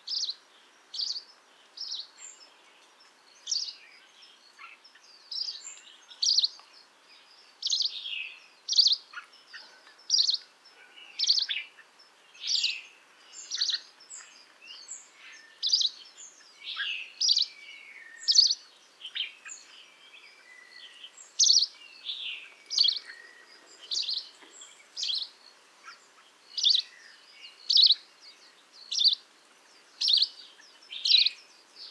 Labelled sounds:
Two-barred Warbler (Phylloscopus plumbeitarsus)
- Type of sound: call